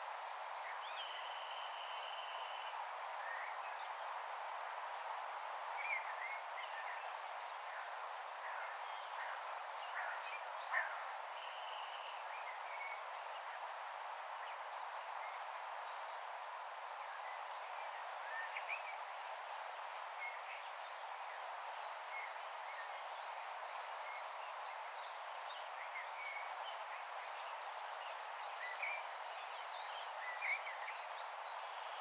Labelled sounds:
Eurasian Blue Tit (Cyanistes caeruleus)